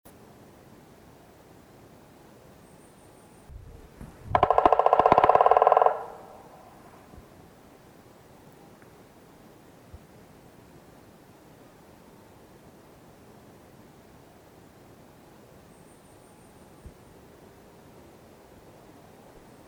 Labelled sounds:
White-backed Woodpecker (Dendrocopos leucotos)
- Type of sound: drumming
- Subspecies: owstoni
- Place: Kinsakubaru, Amami-Oshima, Kagoshima Prefecture, Japan
- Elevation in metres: 320
- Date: 2017-03-08 07:00